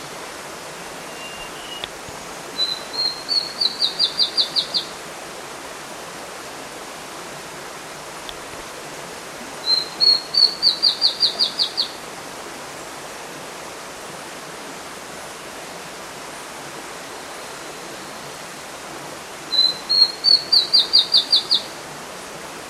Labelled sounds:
Dull-mantled Antbird (Sipia laemosticta)
- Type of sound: song
- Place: Altos del Maria, Panama
- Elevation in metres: 1000
- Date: 2012-11-23 11:30